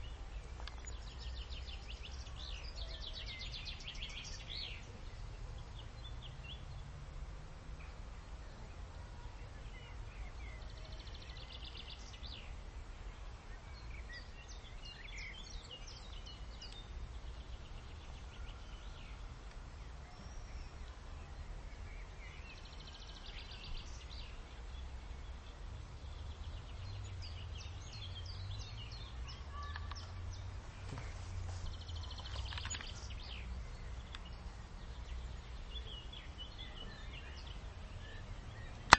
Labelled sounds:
Common Chaffinch (Fringilla coelebs)
- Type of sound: song
- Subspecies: coelebs
- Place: Gmina Kęty (near Kęty), Powiat oświęcimski, Małopolskie, Poland
- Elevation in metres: 280
- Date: 2021-05-24 18:45